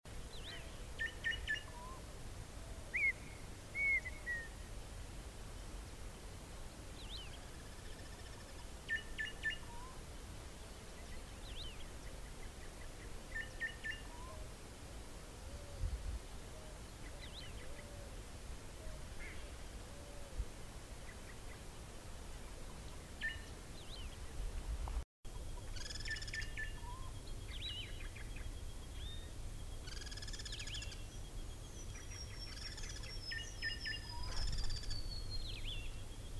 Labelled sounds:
Solitary Cacique (Cacicus solitarius)
- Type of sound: song
- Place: Campo Avalos, Rio Mirinay-cerca Casco Cambai, Monte Caseros, Corrientes, Argentina
- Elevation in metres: 80
- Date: 2010-08-20